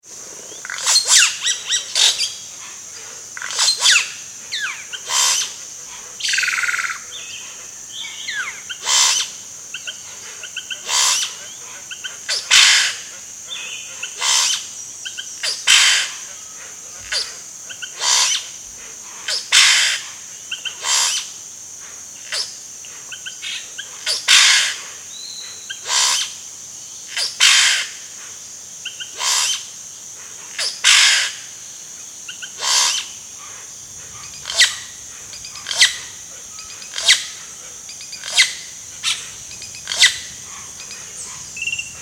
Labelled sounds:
Yellow-rumped Cacique (Cacicus cela)
- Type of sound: song
- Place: Tiputini Biodiversity Station, Napo, Ecuador
- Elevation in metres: 200
- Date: 2011-03-10 8:00
- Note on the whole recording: unseen bird recorded in thick vegetation around a lagoon